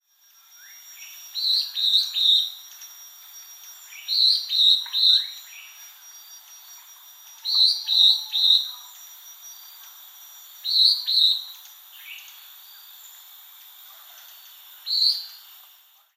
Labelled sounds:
Yellow-bellied Bulbul (Alophoixus phaeocephalus)
- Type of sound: call
- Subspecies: phaeocephalus
- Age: adult
- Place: Taman Negara (Kuala Tahan), Pahang, Malaysia
- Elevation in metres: 80
- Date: 2022-06-22 12:00